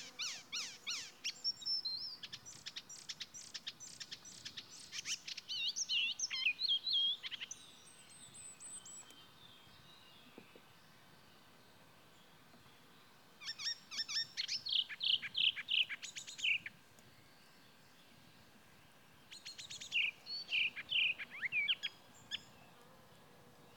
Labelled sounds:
Icterine Warbler (Hippolais icterina)
- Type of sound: song